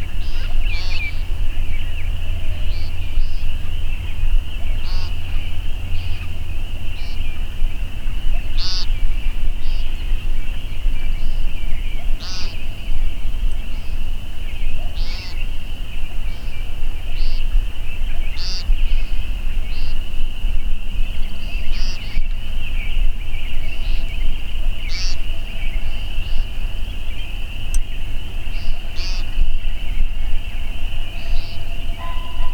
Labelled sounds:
American Woodcock (Scolopax minor)